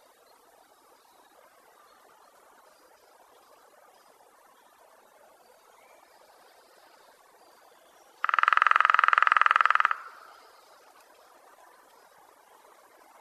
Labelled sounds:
Lesser Spotted Woodpecker (Dryobates minor)
- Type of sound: drumming